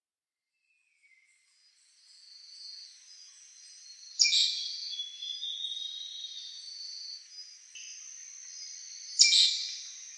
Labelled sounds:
Red-headed Manakin (Ceratopipra rubrocapilla)
- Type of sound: song
- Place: Pantiacolla Lodge, Madre de Dios, Peru
- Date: 2009-07-29 07:30
- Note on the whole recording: ID certainty 100%. (Archiv. tape 546 side A track 65 seq. A)